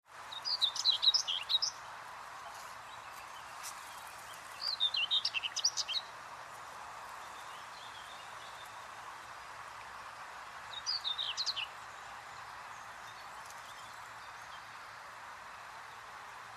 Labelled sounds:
Common Whitethroat (Curruca communis)
- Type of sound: call, song
- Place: Genneper Parken, Eindhoven, Noord-Brabant, Netherlands
- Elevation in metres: 20
- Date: 2018-06-18 08:51